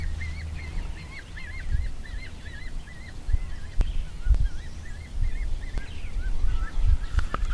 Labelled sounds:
Crowned Eagle (Stephanoaetus coronatus)
- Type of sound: call
- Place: Port Alfred, Western District, Eastern Cape, South Africa
- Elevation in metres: 90
- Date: 2014-09-01 11:00